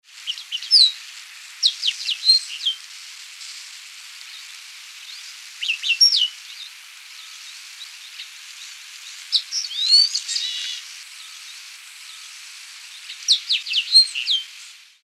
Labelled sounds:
Yellow-winged Blackbird (Agelasticus thilius)
- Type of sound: song
- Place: Reserva Otamendi, Campana, Buenos Aires, Argentina